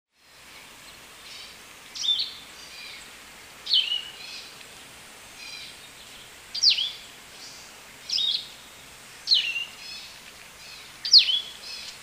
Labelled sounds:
Blue-headed Vireo (Vireo solitarius)
- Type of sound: song
- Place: McFarland Park, Cocoa, Brevard County, Florida, United States
- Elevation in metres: 10
- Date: 2018-04-14 07:48